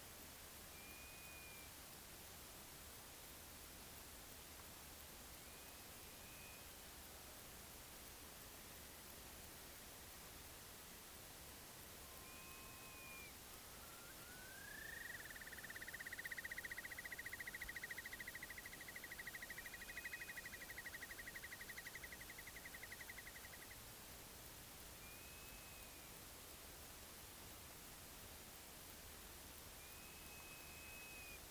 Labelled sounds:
Eurasian Whimbrel (Numenius phaeopus)